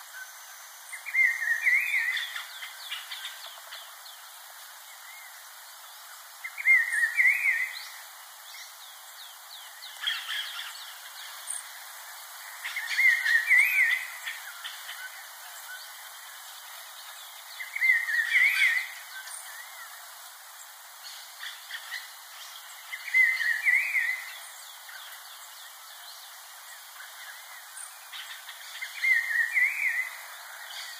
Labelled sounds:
Slate-colored Grosbeak (Saltator grossus)
- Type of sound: song
- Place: Cristalino Jungle Lodge, MT, Brazil
- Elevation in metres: 260
- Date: 2017-10-12 07:30